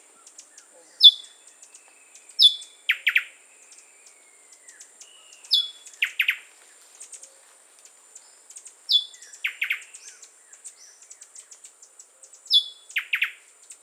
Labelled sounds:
Buff-breasted Wren (Cantorchilus leucotis)
- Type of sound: call
- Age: juvenile
- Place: Santa Rita, Río Yavarí, Loreto, Peru
- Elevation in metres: 80
- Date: 2019-01-14 08:30
- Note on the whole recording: Adult bird with accompanying juveniles. The high ticking notes are those of 2-3 juvenile inds